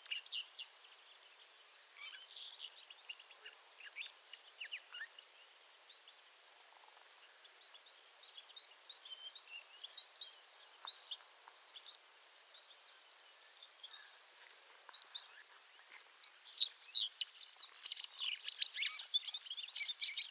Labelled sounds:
Lawrence's Goldfinch (Spinus lawrencei)